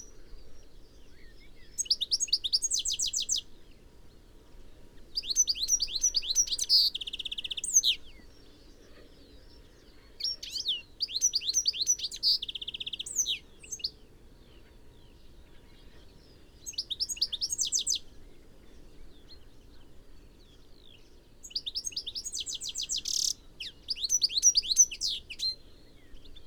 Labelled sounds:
European Goldfinch (Carduelis carduelis)